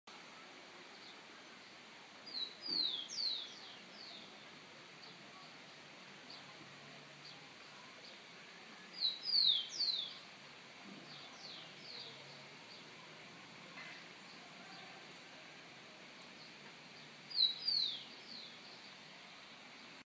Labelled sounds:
Rufous-collared Sparrow (Zonotrichia capensis)
- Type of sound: song
- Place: Sorata, La Paz, Bolivia
- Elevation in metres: 2800
- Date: 2015-11-29 15:00